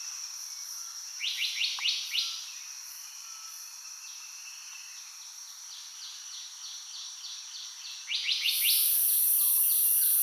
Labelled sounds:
Fraser's Rufous Thrush (Stizorhina fraseri)
- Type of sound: call
- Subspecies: vulpina
- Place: Ngogo Research Camp, Kibale National Park, Kabarole, Western Region, Uganda
- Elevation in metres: 1400
- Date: 2013-03-01 08:45